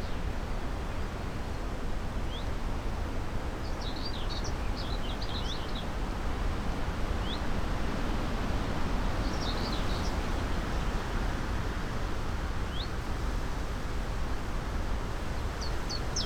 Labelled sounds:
Common Chiffchaff (Phylloscopus collybita)